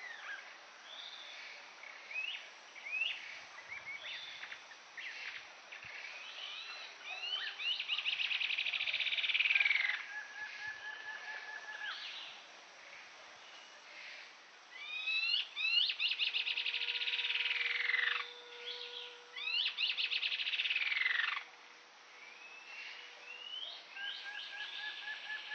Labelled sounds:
Bluish-slate Antshrike (Thamnomanes schistogynus)